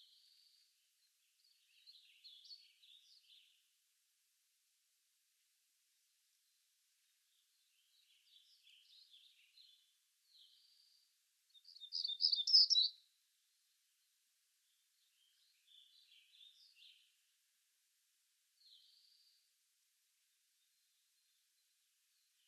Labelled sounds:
Black-throated Grey Warbler (Setophaga nigrescens)
- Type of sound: song